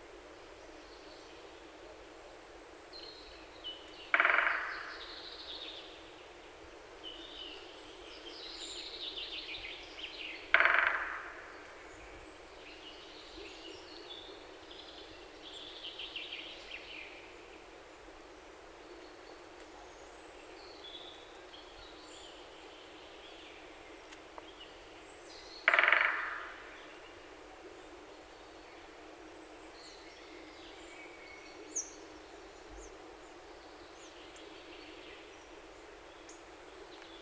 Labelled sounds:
Great Spotted Woodpecker (Dendrocopos major)
- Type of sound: drumming